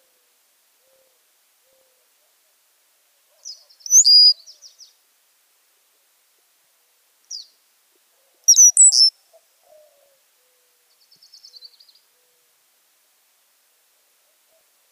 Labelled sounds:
Brown-headed Cowbird (Molothrus ater)
- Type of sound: song